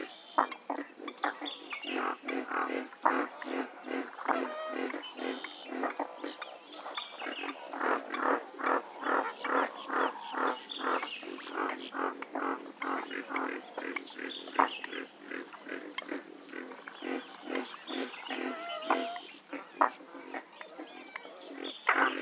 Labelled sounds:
Purple Gallinule (Porphyrio martinica)